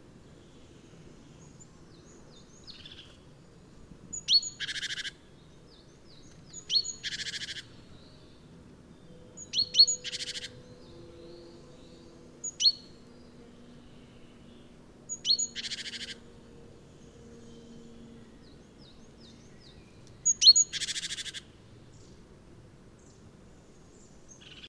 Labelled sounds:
Great Tit (Parus major)
- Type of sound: call